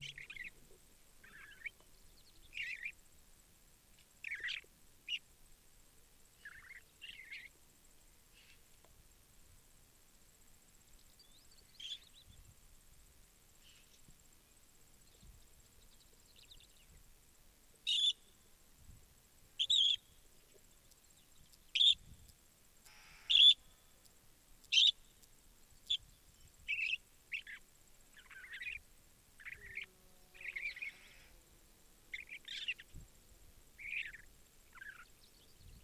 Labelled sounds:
Iberian Grey Shrike (Lanius meridionalis)
- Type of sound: song
- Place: Castro Verde, Castro Verde, Beja, Portugal
- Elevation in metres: 200
- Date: 2015-06-10 11:00